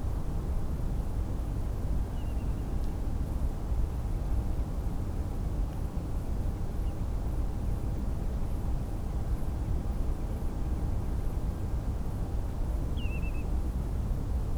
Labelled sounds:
Common Redshank (Tringa totanus)
- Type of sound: nocturnal flight call
- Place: Fléron, Liège, Wallonie, Belgium
- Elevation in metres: 200
- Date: 2023-08-23 03:21